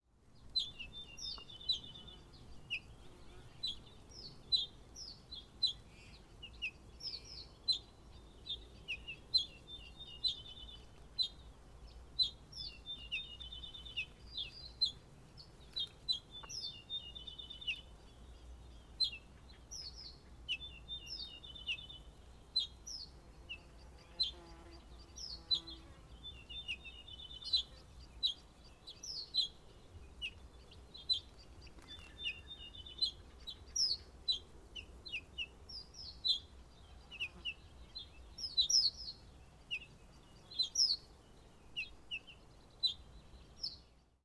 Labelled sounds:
Ortolan Bunting (Emberiza hortulana)
- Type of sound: call, song
- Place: Hornkaten, Ludwigslust-Parchim, Mecklenburg-Vorpommern, Germany
- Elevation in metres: 20
- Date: 2023-07-09 08:30
- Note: calls of different types, possibly family group, distant singing male; filters used: fade-in, fade-out